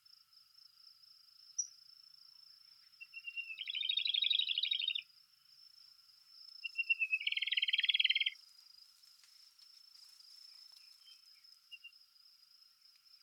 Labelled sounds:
Rufous-tailed Robin (Larvivora sibilans)